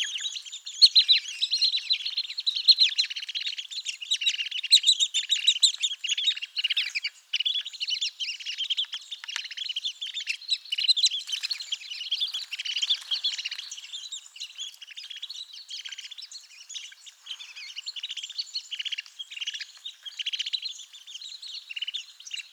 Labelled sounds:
Pygmy Nuthatch (Sitta pygmaea)
- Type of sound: call